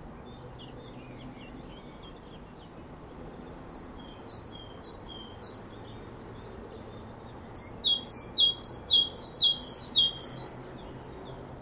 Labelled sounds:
Great Tit (Parus major)
- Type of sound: song